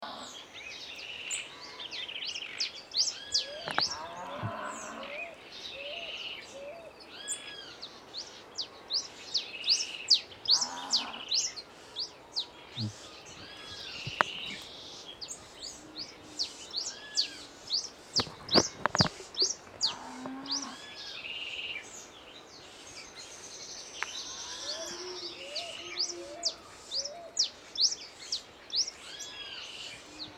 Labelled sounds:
Black-and-rufous Warbling Finch (Poospiza nigrorufa)
- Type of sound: song
- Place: Mostardas, State of Rio Grande do Sul, Brazil
- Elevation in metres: 10
- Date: 2019-11-22 06:30